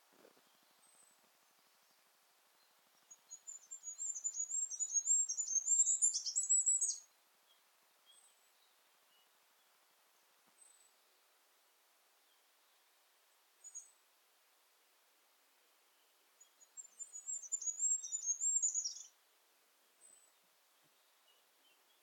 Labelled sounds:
Goldcrest (Regulus regulus)
- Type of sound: song